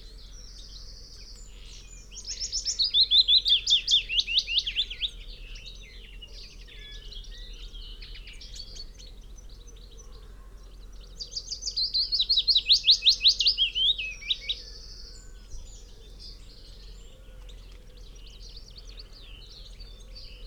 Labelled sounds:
Willow Warbler (Phylloscopus trochilus)
- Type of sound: song